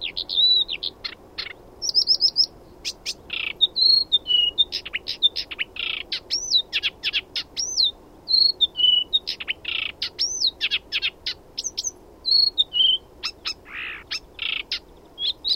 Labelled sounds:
Blyth's Reed Warbler (Acrocephalus dumetorum)
- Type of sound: song